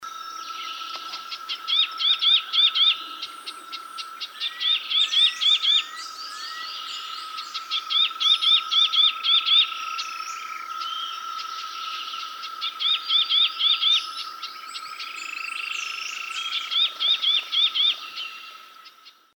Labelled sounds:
Grey-eyed Greenlet (Hylophilus amaurocephalus)
- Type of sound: call
- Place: Jeremoabo, BA. Fazenda Estreito, Brazil
- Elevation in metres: 300
- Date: 2004-03-26 05:34
- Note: Shallow canyon with caatinga woodland. This is Call B in our DVD-ROM 'Birds of Brazil'